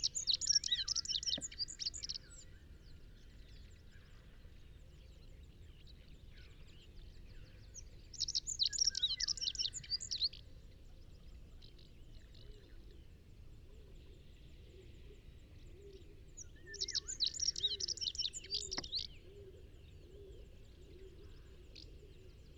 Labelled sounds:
Rock Bunting (Emberiza cia)
- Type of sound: song